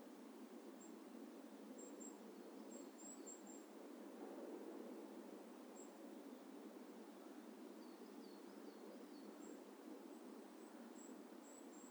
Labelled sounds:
Goldcrest (Regulus regulus)
- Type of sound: call